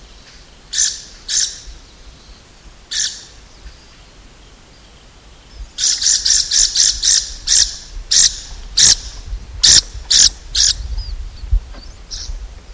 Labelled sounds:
Olive-headed Lorikeet (Trichoglossus euteles)
- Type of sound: call